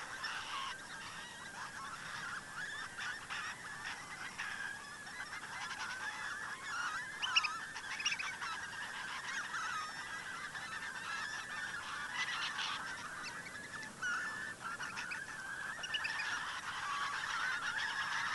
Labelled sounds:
Eurasian Whimbrel (Numenius phaeopus)
- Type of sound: chatter